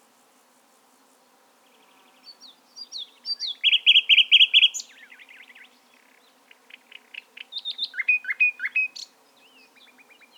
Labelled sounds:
Common Nightingale (Luscinia megarhynchos)
- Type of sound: song